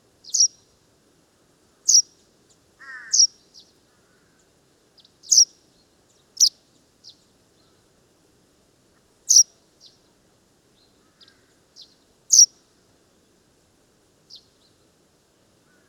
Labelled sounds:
Russet Sparrow (Passer cinnamomeus)
- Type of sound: call
- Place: Aru, Milky Way Guest House, Jammu and Kashmir, India
- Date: 2019-06-25 6:37